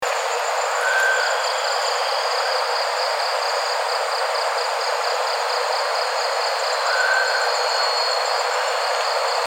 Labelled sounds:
Javan Frogmouth (Batrachostomus javensis)
- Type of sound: call
- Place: Carita, West Java, Indonesia
- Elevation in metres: 240
- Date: 2012-10-31 05:30
- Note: Unfortunately rain started as soon as I started to record this bird and I never got an opportunity for a better recording than this